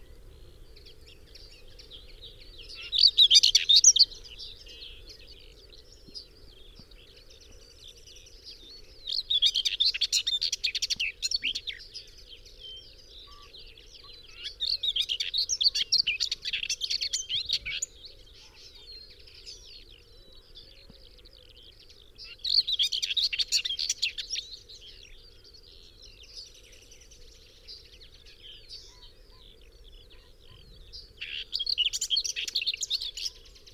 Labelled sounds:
Common Whitethroat (Curruca communis)
- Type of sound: song